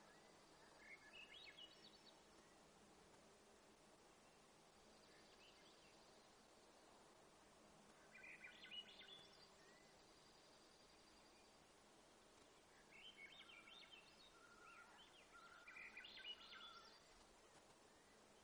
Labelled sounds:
Common Loon (Gavia immer)
- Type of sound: call
- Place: Florence Creek Lake, Alaska, United States
- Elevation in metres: 255
- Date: 2018-06-29